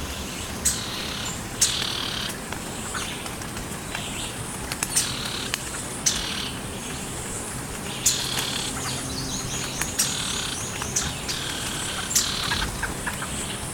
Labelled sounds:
Rufous-capped Spinetail (Synallaxis ruficapilla)
- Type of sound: call